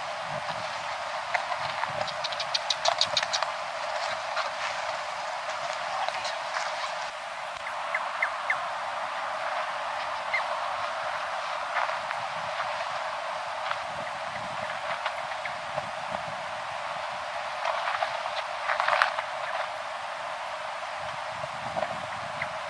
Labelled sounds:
Sandy Gallito (Teledromas fuscus)
- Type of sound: song